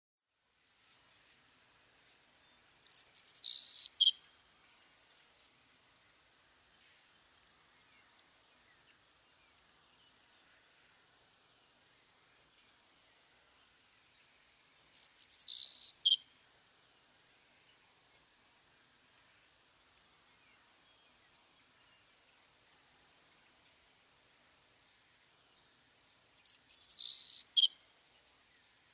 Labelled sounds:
Savannah Sparrow (Passerculus sandwichensis)
- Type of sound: song
- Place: Harriot Ln, Loyalton, Sierra County, California, United States
- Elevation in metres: 1500
- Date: 2022-05-26 05:30